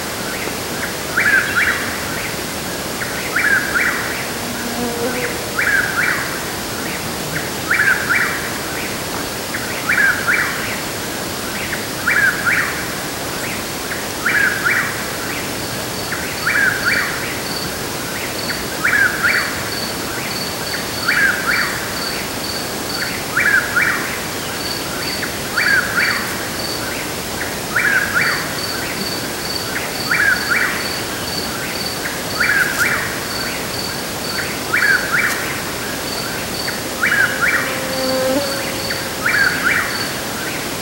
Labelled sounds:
Chuck-will's-widow (Antrostomus carolinensis)
- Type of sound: song
- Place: Sharonville State Game Area, Norvell Township, Jackson County, Michigan, United States
- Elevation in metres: 300
- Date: 2015-05-23 21:24
- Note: Recorded May 23, 2015 at Sharonville State Game Area, Norvell Township, Jackson County, MI. (c) Don & Robyn Henise. Recorded with Panasonic Lumix DMC-ZS7 digital camera. Converted to mp3 format and amplified using Audacity